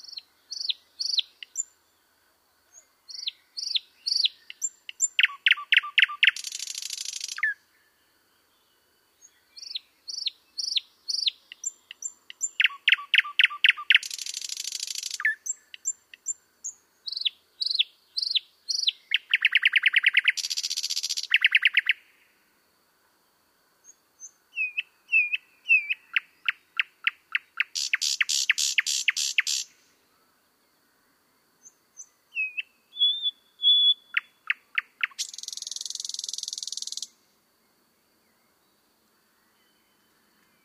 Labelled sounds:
Thrush Nightingale (Luscinia luscinia)
- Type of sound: song